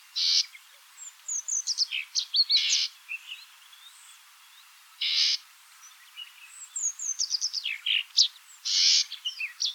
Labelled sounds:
Common Whitethroat (Curruca communis)
- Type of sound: call
- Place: City of Matlosana, Southern DC, North West, South Africa
- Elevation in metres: 1400
- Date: 2020-01-28 08:00
- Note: Calling from thick stand of thorn trees